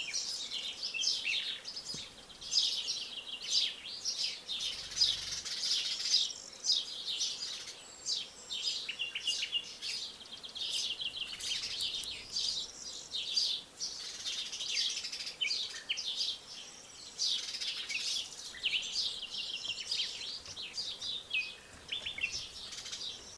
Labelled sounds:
House Sparrow (Passer domesticus)